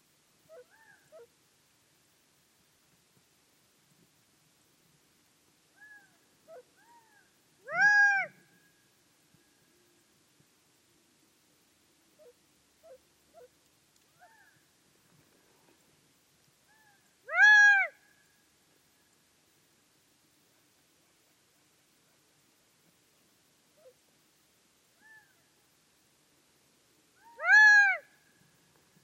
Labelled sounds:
Gambel's Quail (Callipepla gambelii)
- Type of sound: call